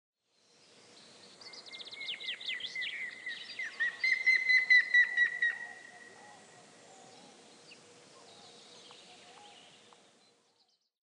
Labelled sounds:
Grey-headed Woodpecker (Picus canus)
- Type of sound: song
- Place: Fågelvägen, Östervåla, Uppland, Sweden
- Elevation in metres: 70
- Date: 2013-04-21 06:55
- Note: A pair calling in quick succession. Same bird(s) on XC135169 - XC135170